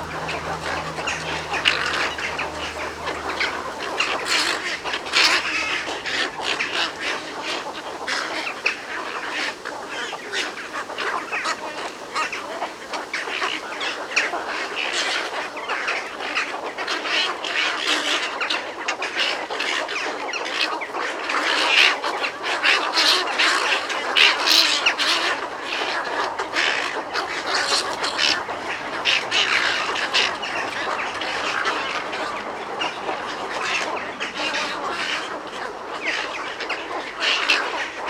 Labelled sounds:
Western Cattle Egret (Bubulcus ibis)